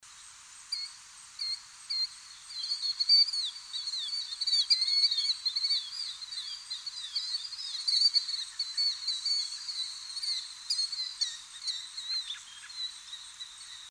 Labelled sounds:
Killdeer (Charadrius vociferus)
- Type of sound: call
- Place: Stony Creek Metropark, Macomb County, Michigan, United States
- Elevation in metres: 240
- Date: 2015-09-23 09:30